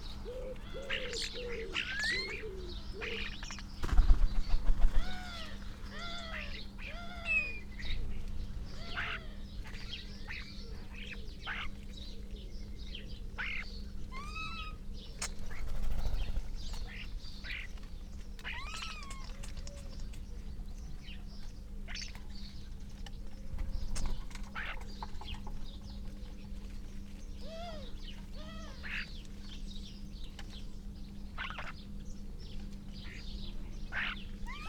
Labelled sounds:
Common Starling (Sturnus vulgaris)